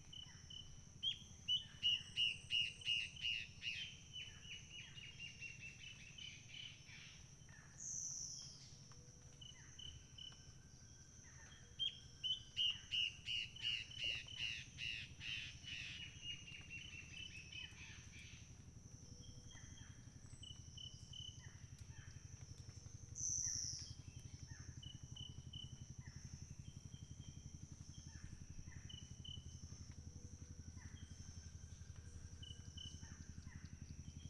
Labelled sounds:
Yellow-browed Antbird (Hypocnemis hypoxantha)
- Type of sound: chur calls and song (duets)